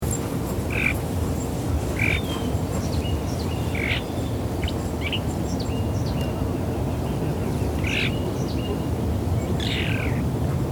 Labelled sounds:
Phainopepla (Phainopepla nitens)
- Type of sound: song
- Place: Black Diamond Mines, Antioch, California, United States
- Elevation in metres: 300
- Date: 2015-02-26 10:00
- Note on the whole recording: Whisper song recorded from less than 10 feet below a male, hidden in deep within mistletoe on a live oak. Copied calls of Western Scrub-Jay and Acorn Woodpecker, also observed in this location can be heard within the song. Hikers with dogs walked within 50 feet of this tree while bird sang